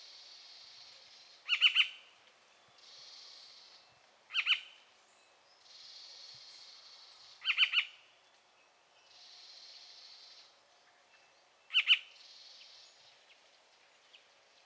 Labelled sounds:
Eurasian Golden Oriole (Oriolus oriolus)
- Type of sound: call
- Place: Arrondissement de Montbard (near Chassey), Côte-d'Or, Bourgogne-Franche-Comté, France
- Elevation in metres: 340
- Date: 2023-07-31 07:00
- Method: in the hand